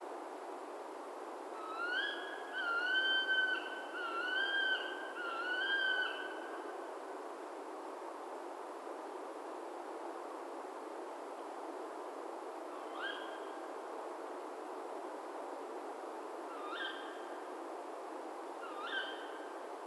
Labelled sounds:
Tawny Owl (Strix aluco)
- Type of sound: call
- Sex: female, male
- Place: Siebentischwald, Augsburg, Bavarian Swabia, Bavaria, Germany
- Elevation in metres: 500
- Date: 2014-09-04 05:30